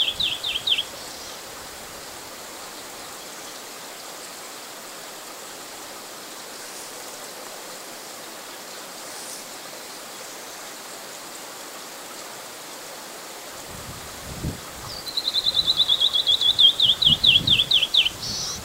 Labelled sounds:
Canyon Wren (Catherpes mexicanus)
- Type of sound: song